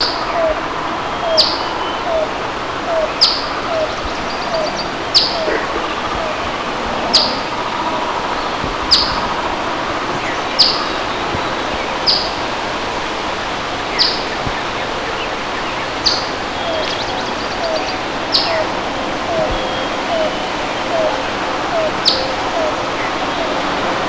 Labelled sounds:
Yellow-billed Cuckoo (Coccyzus americanus)
- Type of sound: call
- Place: Michigan, Vestaburg, United States
- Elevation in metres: 260
- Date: 2007-07-07